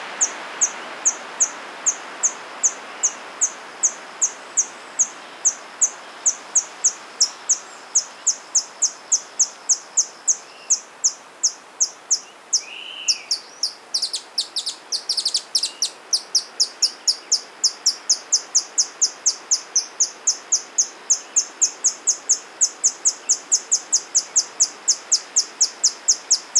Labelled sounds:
Rufous-tailed Hummingbird (Amazilia tzacatl)
- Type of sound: call